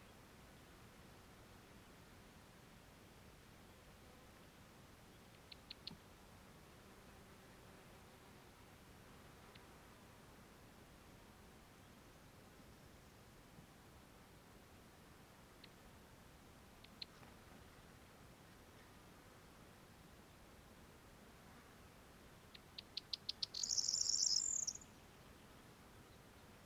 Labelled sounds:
Corn Bunting (Emberiza calandra)
- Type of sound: song